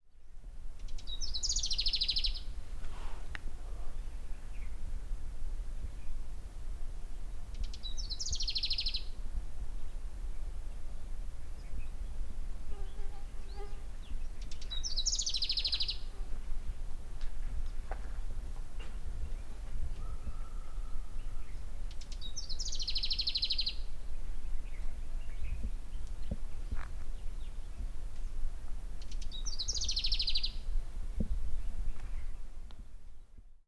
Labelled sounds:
Palestine Sunbird (Cinnyris osea)
- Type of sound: song
- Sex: male
- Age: adult
- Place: Tanomah, Tanomah, Aseer Province, Saudi Arabia
- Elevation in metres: 2300
- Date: 2022-03-29 14:00
- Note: Male exposed on tree top, singing